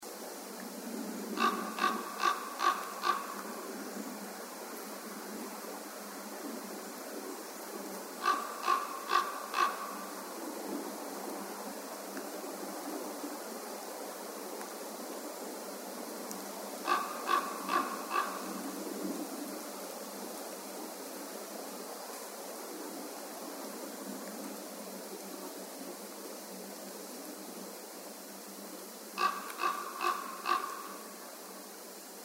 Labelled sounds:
Northern Raven (Corvus corax)
- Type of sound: call
- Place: Bellefontaine, Jura, Franche-Comté, France
- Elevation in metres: 1100
- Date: 2015-08-11 15:30